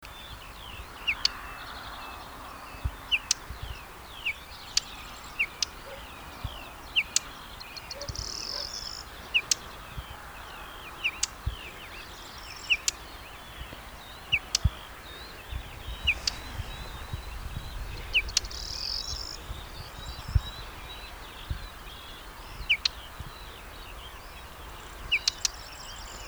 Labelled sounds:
Whinchat (Saxicola rubetra)
- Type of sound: alarm call
- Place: Plitvička Jezera, Općina Plitvička Jezera, Lika-Senj County, Croatia
- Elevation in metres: 550
- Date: 2011-06-16
- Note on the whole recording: Female with fledged chicks nearby